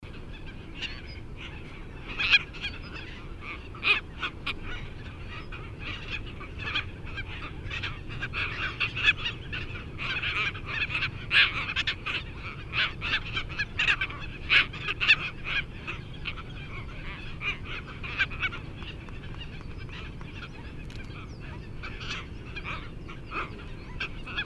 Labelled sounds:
Red-tailed Tropicbird (Phaethon rubricauda)
- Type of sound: call, flight call
- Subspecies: rubricauda
- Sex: female, male
- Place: Sand Island Midway Atoll, United States
- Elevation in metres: 10
- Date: 2012-03-14 13:30
- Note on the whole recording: Group of birds flying and displaying ... open mics